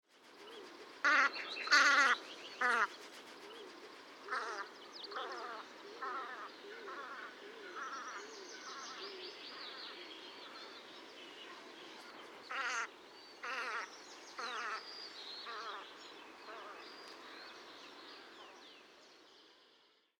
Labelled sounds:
Velvet Scoter (Melanitta fusca)
- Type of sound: flight call, song
- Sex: female
- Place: Stora Karlsö, Gotland, Sweden
- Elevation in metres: 30
- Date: 2019-06-04 05:10